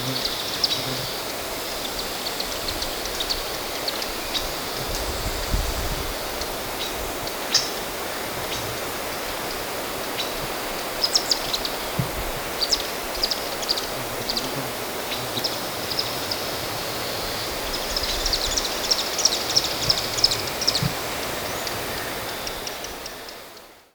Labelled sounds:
Short-tailed Swift (Chaetura brachyura)
- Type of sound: flight call